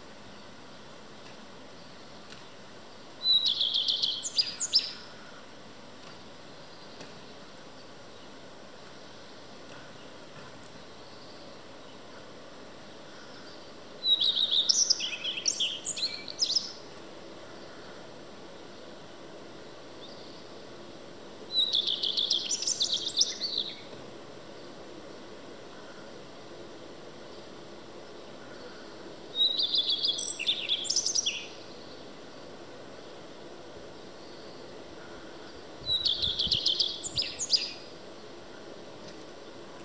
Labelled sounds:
Common Redstart (Phoenicurus phoenicurus)
- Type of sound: song